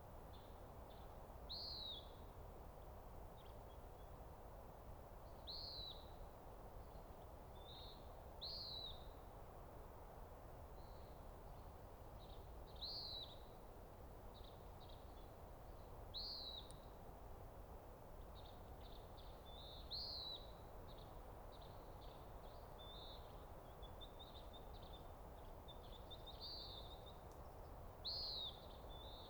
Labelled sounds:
Western Wood Pewee (Contopus sordidulus)
- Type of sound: call